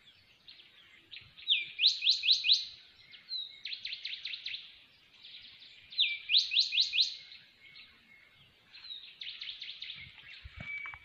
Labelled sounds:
Cinnamon Bracken Warbler (Bradypterus cinnamomeus)
- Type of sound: song